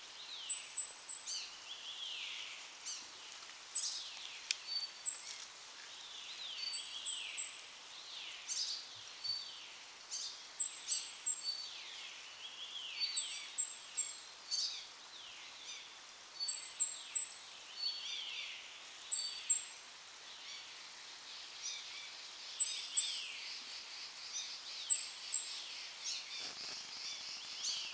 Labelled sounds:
Snowy-browed Flycatcher (Ficedula hyperythra)
- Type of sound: song
- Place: Lalashan, Taiwan
- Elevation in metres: 1600
- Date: 2021-04-06 17:30